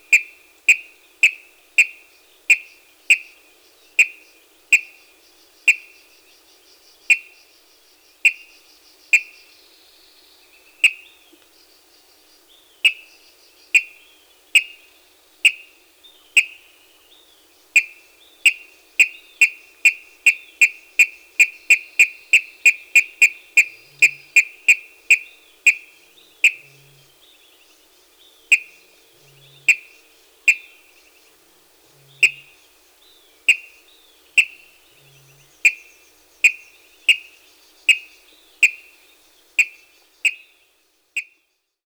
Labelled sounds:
Water Rail (Rallus aquaticus)
- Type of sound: song